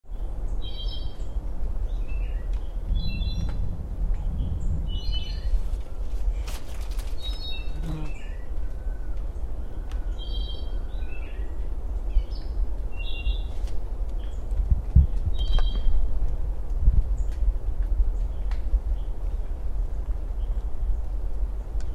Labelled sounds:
Andean Solitaire (Myadestes ralloides)
- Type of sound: song
- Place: Ecuador Mindo, Pichincha, Ecuador
- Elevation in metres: 1500
- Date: 2006-09-23 9:00